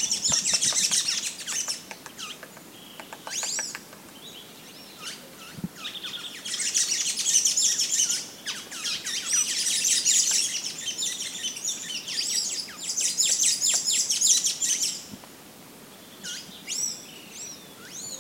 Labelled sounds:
Blue-grey Tanager (Thraupis episcopus)